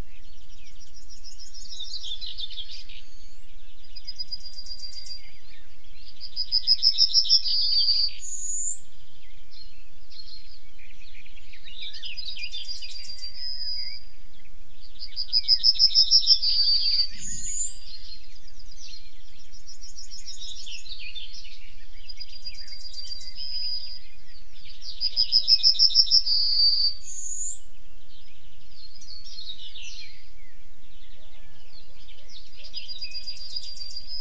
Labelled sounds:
Yellowhammer (Emberiza citrinella)
- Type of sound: song